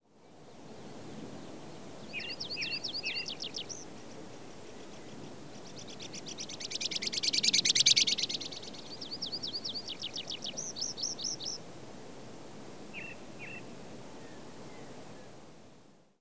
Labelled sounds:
Water Pipit (Anthus spinoletta)
- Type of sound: call, flight call
- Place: Gemeinde Sonntag (near Raggal), Bludenz, Vorarlberg, Austria
- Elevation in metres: 1500
- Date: 2022-05-02 11:00